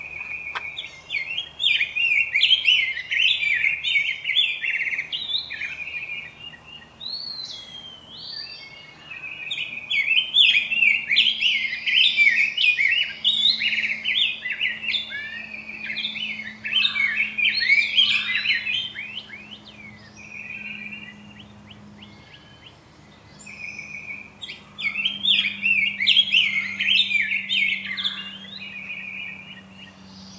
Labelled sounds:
Rose-breasted Grosbeak (Pheucticus ludovicianus)
- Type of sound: song
- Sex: male
- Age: adult
- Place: Harrison Township (near Harrison), Hamilton County, Ohio, United States
- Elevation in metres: 200
- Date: 2022-05-11 13:33
- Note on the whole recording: Song and chink notes from upper branches of mature deciduous forest whose species consist of oak, maple, hickory and beech